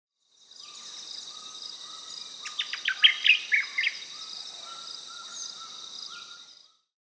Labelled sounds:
Yellow-faced Honeyeater (Caligavis chrysops)
- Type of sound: song
- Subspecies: barroni
- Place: Koombooloomba, Tablelands Regional, Queensland, Australia
- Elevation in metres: 700
- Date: 2020-01-19 08:30